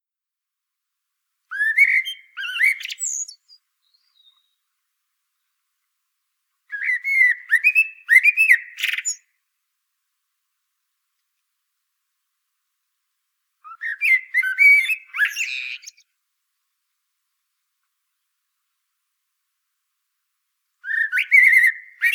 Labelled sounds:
Common Blackbird (Turdus merula)
- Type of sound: song
- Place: Essen-Werden, Ruhrgebiet, Nordrhein-Westfalen, Germany
- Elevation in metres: 90
- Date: 2016-02-28 06:12